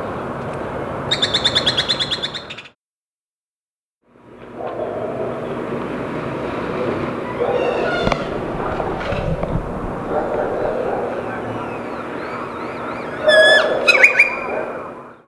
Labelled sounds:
Great-tailed Grackle (Quiscalus mexicanus)